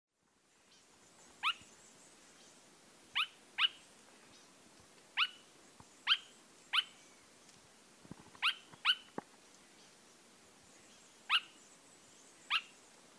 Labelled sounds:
Blackish Tapaculo (Scytalopus latrans)
- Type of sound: song
- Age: adult
- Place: Cerro Tomagato, Zaruma, El Oro, Ecuador
- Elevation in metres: 2500
- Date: 2019-08-10 09:00